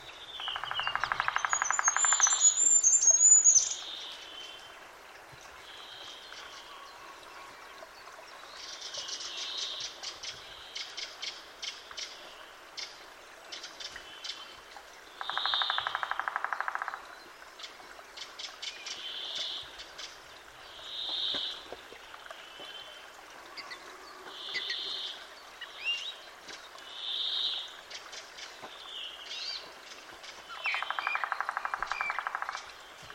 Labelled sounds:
Eurasian Three-toed Woodpecker (Picoides tridactylus)
- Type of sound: drumming
- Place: Hansmyra, Norway
- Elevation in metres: 90
- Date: 2014-05-10 10:00
- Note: H6 Telinga stereo , old birch